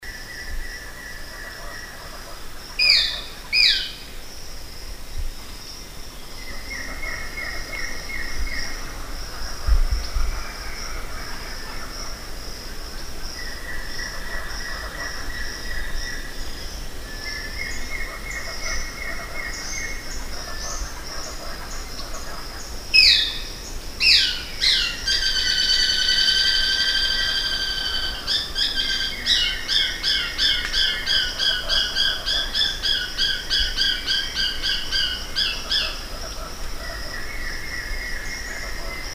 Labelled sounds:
Rufous Twistwing (Cnipodectes superrufus)
- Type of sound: vocalisation #3
- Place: Extrema, Bolivia